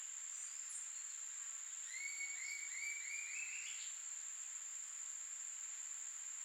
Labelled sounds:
Red-billed Scythebill (Campylorhamphus trochilirostris)
- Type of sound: song
- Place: Parque Mae Bonifacia, Cuiabá, Mato Grosso, Brazil
- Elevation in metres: 170
- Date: 2017-04-01 16:00
- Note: Forested parkland in an urban setting. Recording filtered